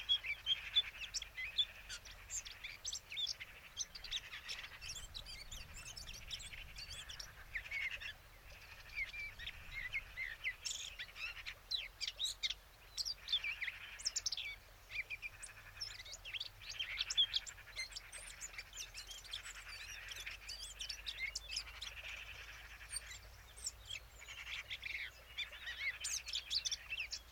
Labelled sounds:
Eurasian Blackcap (Sylvia atricapilla)
- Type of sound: song